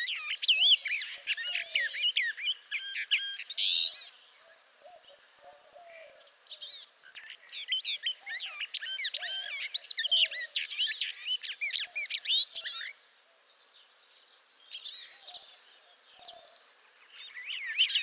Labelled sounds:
Blue-grey Gnatcatcher (Polioptila caerulea)